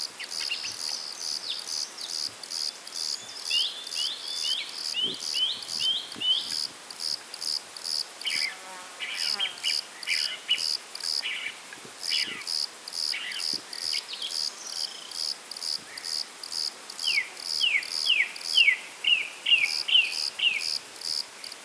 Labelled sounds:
Song Thrush (Turdus philomelos)